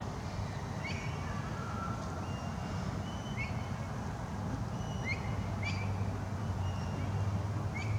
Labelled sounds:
Blue-faced Honeyeater (Entomyzon cyanotis)
- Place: Curtin, Australian Capital Territory, Australia
- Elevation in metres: 600
- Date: 2020-08-03 16:06